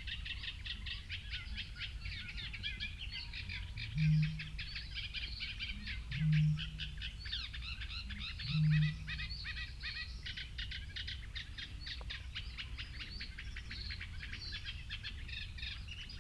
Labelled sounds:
Eurasian Bittern (Botaurus stellaris)
- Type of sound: song